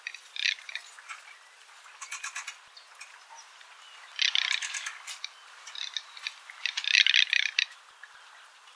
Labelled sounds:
Garganey (Spatula querquedula)
- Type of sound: call
- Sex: female, male
- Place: Grosseto, Provincia di Grosseto, Toscana, Italy
- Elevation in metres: 0
- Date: 2016-03-21 11:30